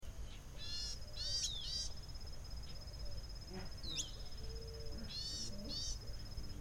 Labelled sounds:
Masked Gnatcatcher (Polioptila dumicola)
- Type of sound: alarm call
- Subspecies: dumicola
- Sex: male
- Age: adult
- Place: Colón, Departamento Colón, Entre Ríos, Argentina
- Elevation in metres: 10
- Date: 2020-03-29 18:00